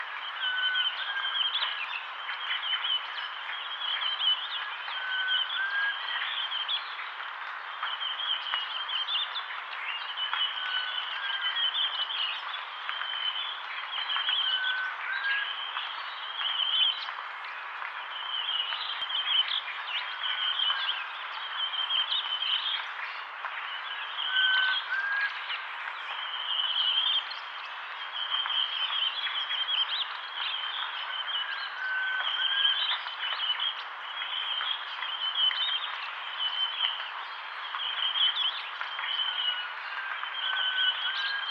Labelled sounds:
Chestnut-crowned Antpitta (Grallaria ruficapilla)
- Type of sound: song
- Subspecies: ruficapilla
- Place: Cabañas San Isidro, Cosanga, Napo, Ecuador
- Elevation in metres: 2100
- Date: 2012-04-04 06:30
- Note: 10 two-note advertising calls given by two different birds